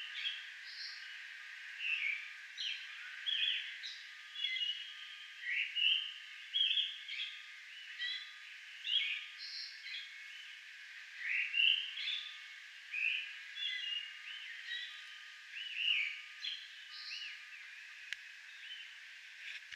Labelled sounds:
Austral Thrush (Turdus falcklandii)
- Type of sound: song